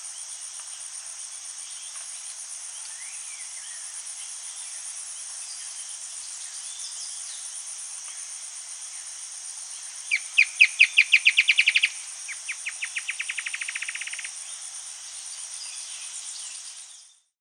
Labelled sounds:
Dugand's Antwren (Herpsilochmus dugandi)
- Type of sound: song